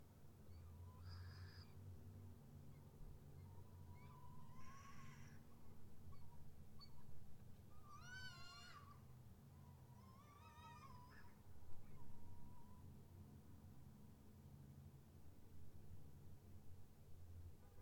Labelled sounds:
Tawny Owl (Strix aluco)
- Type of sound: call
- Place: Vogelenzang, Netherlands
- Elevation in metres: 0
- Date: 2023-05-04 23:30
- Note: First I thought this might be a Barn Owl, but others convinced met it's a Tawny